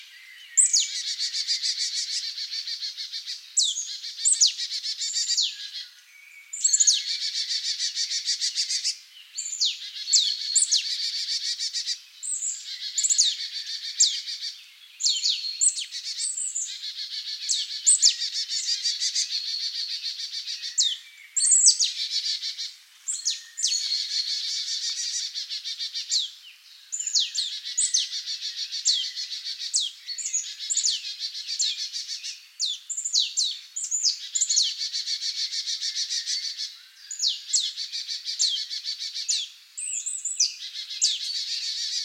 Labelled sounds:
Marsh Tit (Poecile palustris)
- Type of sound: alarm call, call
- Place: Oud-Heverlee, Vlaams-Brabant, Vlaanderen, Belgium
- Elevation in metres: 110
- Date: 2020-05-03 09:00